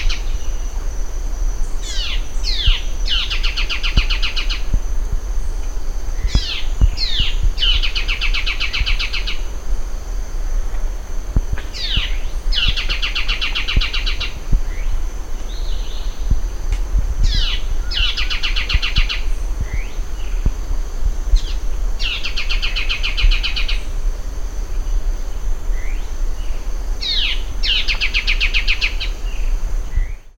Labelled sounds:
Tawny-faced Gnatwren (Microbates cinereiventris)
- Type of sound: Call